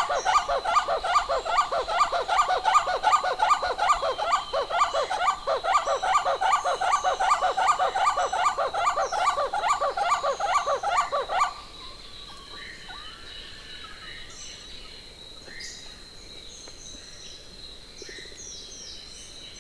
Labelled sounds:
Spot-winged Wood Quail (Odontophorus capueira)